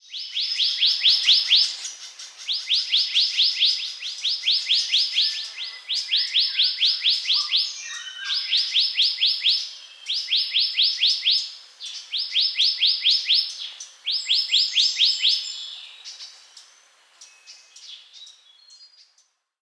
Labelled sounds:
Black-naped Monarch (Hypothymis azurea)
- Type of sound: song
- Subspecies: montana
- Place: Yai Tai Moo 5 Community Forest, Muang Yai, Wiang Kaen District, Chiang Rai, Thailand
- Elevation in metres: 600
- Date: 2023-05-07 08:58
- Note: Same bird as XC799470